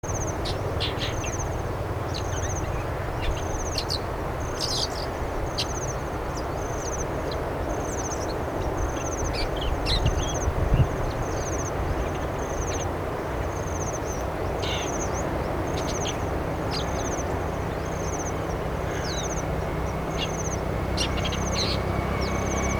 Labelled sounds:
Burmese Shrike (Lanius collurioides)
- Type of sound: call, song
- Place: Lăk, Đắk Lắk, Vietnam
- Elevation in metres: 500
- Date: 2016-01-25 08:30